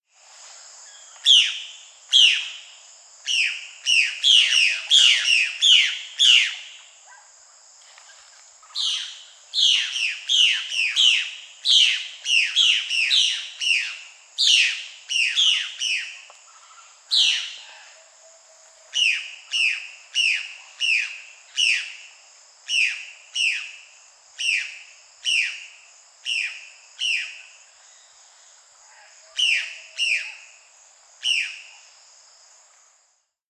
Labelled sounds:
Violaceous Jay (Cyanocorax violaceus)
- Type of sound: call
- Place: Manu Amazonia Lodge, Cuzco, Peru
- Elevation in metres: 200
- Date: 2009-07-21 11:00
- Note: ID certainty 100%. (Archiv. tape 542 side A track 92 seq. A)